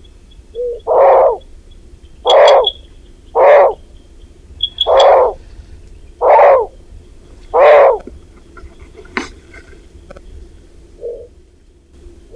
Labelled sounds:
Rufous-banded Owl (Strix albitarsis)
- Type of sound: call